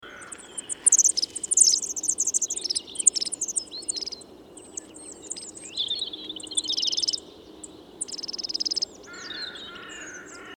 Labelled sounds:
Cirl Bunting (Emberiza cirlus)
- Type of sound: call
- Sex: female, male
- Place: Forêt Domaniale des Trois Pignons (near Arbonne-la-Forêt), Seine-et-Marne, Île-de-France, France
- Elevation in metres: 70
- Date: 2016-03-22 09:30
- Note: Excited "nuptial" calls uttered by the male "chasing" female. Also female calls